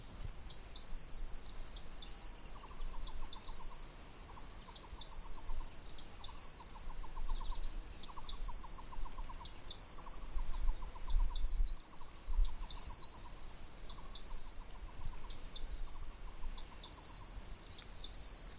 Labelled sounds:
Hainan Leaf Warbler (Phylloscopus hainanus)
- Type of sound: song
- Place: Hainan Sheng, China
- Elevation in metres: 900
- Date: 2018-12-23 12:30